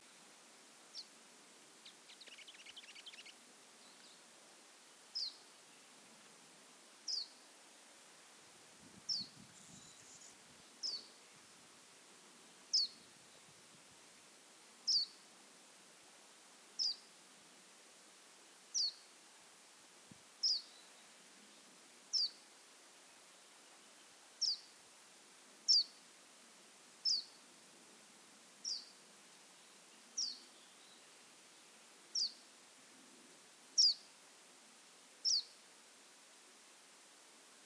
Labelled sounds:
Verdin (Auriparus flaviceps)
- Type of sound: call
- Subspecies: acaciarum
- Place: Bill Williams River NWR, Arizona, United States
- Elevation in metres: 150
- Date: 2013-02-07 10:15